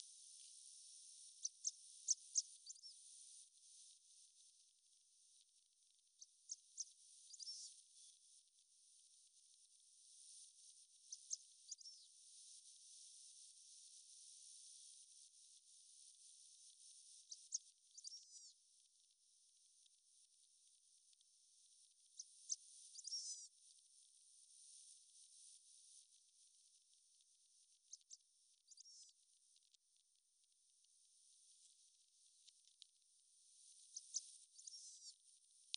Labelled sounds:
Yellowish Pipit (Anthus lutescens)
- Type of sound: call, song
- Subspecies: lutescens
- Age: adult
- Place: Montsinery-Tonnegrande, Arrondissement of Cayenne, French Guiana
- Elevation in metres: 0
- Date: 2023-07-30 09:30